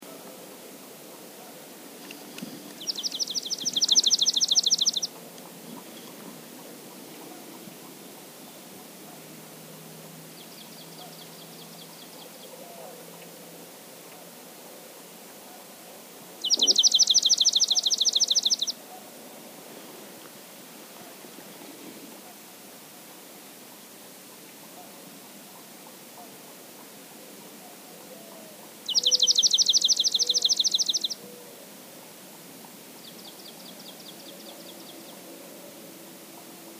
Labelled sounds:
Swamp Sparrow (Melospiza georgiana)
- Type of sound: song
- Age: adult
- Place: Town of Harmony (near Ashville), Chautauqua County, New York, United States
- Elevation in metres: 440
- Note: Low Cut Filter Used 250 Hz, Normalized to -3dB. Background Species: Canada Goose, Mourning Dove